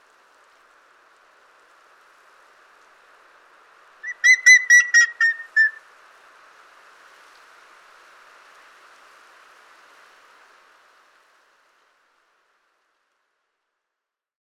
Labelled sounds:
Grey-headed Woodpecker (Picus canus)
- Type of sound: call